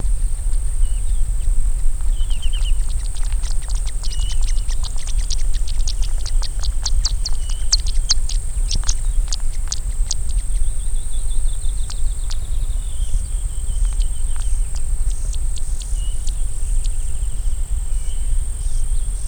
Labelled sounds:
Madagascar Cisticola (Cisticola cherina)
- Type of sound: song
- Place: Bemanevika, Bealanana District, Mahajanga Province, Madagascar
- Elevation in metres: 1600
- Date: 2020-12-03 11:35